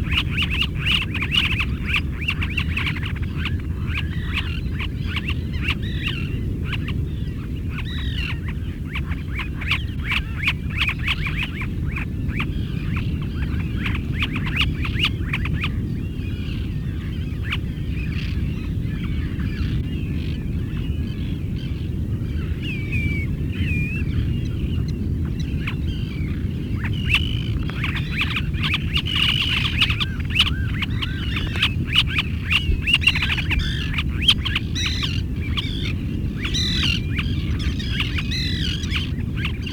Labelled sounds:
Semipalmated Plover (Charadrius semipalmatus)
- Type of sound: call